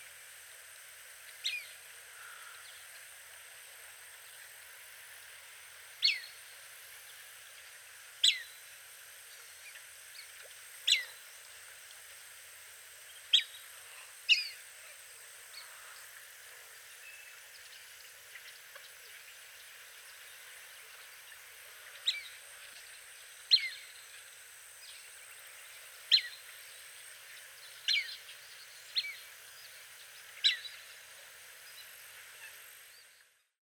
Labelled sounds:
Black-bellied Whistling Duck (Dendrocygna autumnalis)
- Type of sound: call